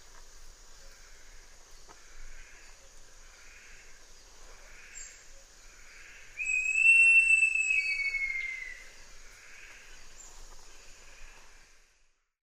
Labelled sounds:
Long-tailed Hawk (Urotriorchis macrourus)
- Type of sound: call